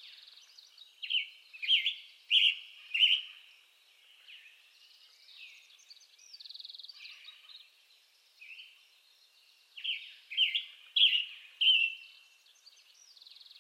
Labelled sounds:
Western Tanager (Piranga ludoviciana)
- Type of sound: dawn song